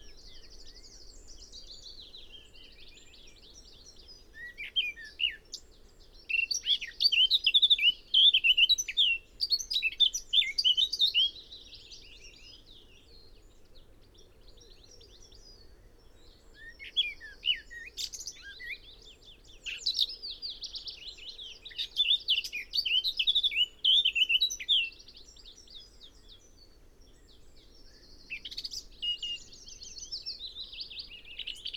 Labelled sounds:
Willow Warbler (Phylloscopus trochilus)
- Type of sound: song